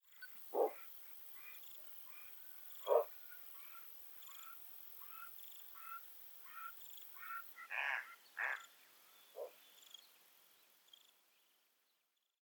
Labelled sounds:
Marsh Owl (Asio capensis)
- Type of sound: call
- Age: adult
- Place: City of Matlosana (near Hartbeesfontein), Southern DC, North West, South Africa
- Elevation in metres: 1400
- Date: 2022-03-12 04:30
- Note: There is a number of deep sounds which may be a call from a female. Also one normal scratchy call